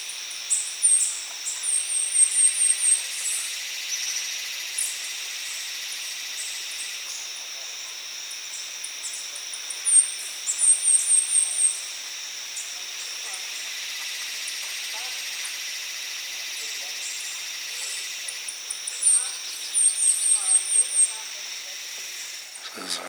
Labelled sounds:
Dotted Tanager (Ixothraupis varia)